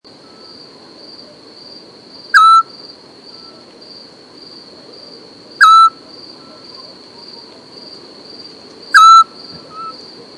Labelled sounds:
Eurasian Scops Owl (Otus scops)
- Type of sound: song
- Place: Tg. Mures, Transylvania, Romania
- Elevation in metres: 450
- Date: 2009-05-22 22:30